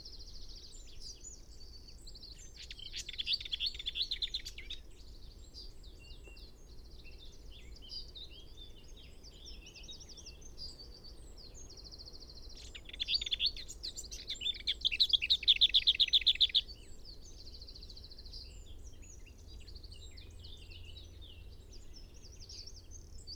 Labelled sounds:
Lesser Whitethroat (Curruca curruca)
- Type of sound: song
- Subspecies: curruca
- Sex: male
- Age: adult
- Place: Ryedale District (near West Lutton), North Yorkshire, England, United Kingdom
- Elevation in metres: 90
- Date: 2022-05-06 08:08